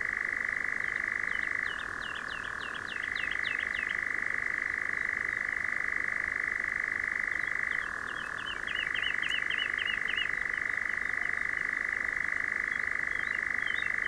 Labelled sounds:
European Nightjar (Caprimulgus europaeus)
- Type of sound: song